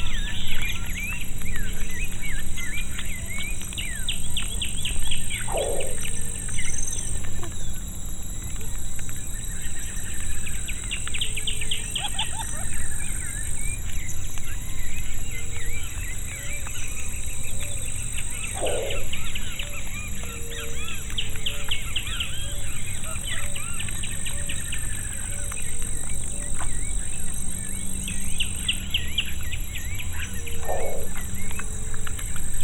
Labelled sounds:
Striated Heron (Butorides striata)
- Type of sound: song